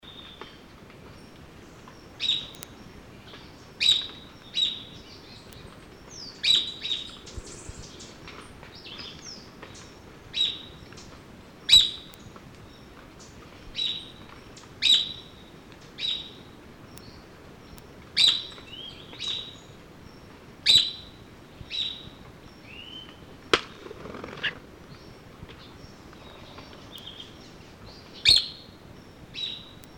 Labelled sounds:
Zeledon's Antbird (Percnostola zeledoni)
- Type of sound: call
- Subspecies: berlepschi
- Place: Guayas: 13.5 km N Salanguillo, Ecuador
- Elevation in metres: 620
- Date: 1992-07-18